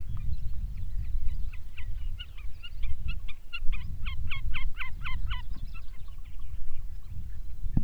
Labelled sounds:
Common Snipe (Gallinago gallinago)
- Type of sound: song
- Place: Escampadouro, Angra do Heroísmo, Azores, Portugal
- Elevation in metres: 500
- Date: 2022-06-03 10:50